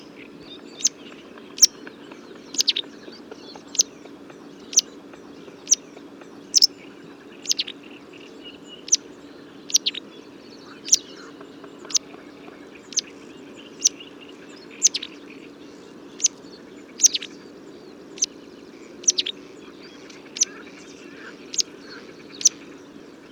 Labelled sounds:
White Wagtail (Motacilla alba)
- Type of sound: alarm call, call
- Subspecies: alba
- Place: Liepājas ezers, Maiļrags, Latvia
- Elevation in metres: 0
- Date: 2006-06-23 08:04